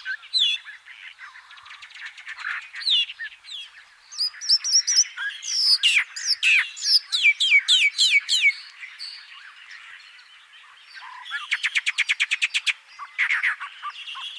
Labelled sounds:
Long-tailed Mockingbird (Mimus longicaudatus)
- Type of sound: song